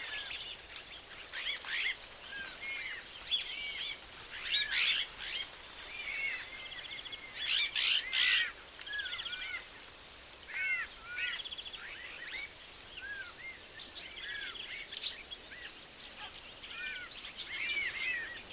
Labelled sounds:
Iberian Magpie (Cyanopica cooki)
- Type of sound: call
- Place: arroyo algarbe, hinojos, huelva, andalucía, Spain
- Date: 2016-02-17
- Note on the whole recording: Grabado en un arroyo con un hilo de agua corriente, tupido de zarzas y con algunos álamos dispersos dentro de la maleza. Hace de linde entre un trigal y un olivar